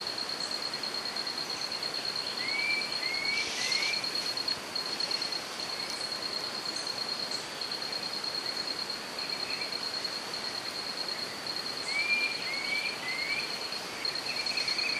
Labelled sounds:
Planalto Tyrannulet (Phyllomyias fasciatus)
- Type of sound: song
- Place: Irani, Santa Catarina, Brazil
- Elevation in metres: 1000
- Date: 2014-01-18 10:00